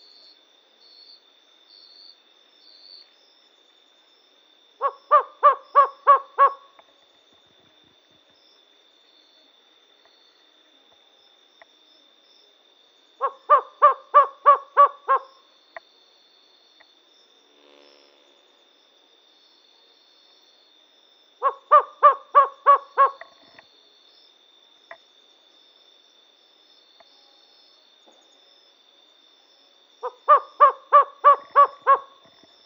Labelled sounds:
Torotoroka Scops Owl (Otus madagascariensis)
- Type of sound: song